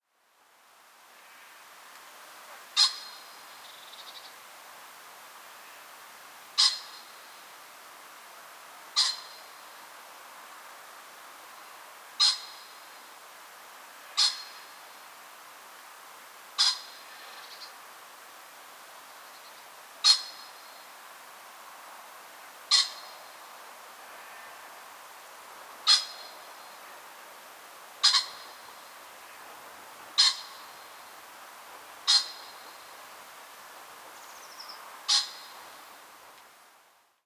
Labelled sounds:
Common Pheasant (Phasianus colchicus)
- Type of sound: alarm call
- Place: Gmina Limanowa (near Limanowa), limanowski, małopolskie, Poland
- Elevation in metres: 500
- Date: 2019-08-07 08:50
- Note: Mountain town, high pass filter 1000 Hz 12 dB, ZOOM H1